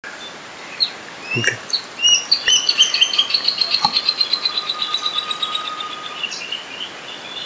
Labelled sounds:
Crescent-chested Puffbird (Malacoptila striata)
- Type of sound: song
- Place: Trilha dos Tucanos, Tapirai, São Paulo, Brazil
- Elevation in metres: 750
- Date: 2018-09-10 8:24